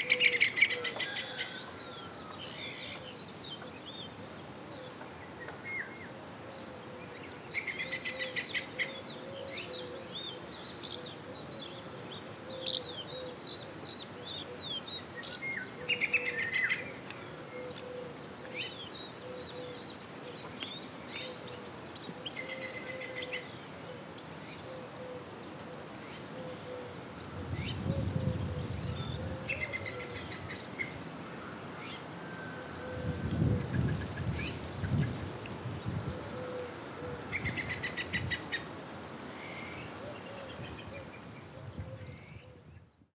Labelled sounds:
Iberian Green Woodpecker (Picus sharpei)
- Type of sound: call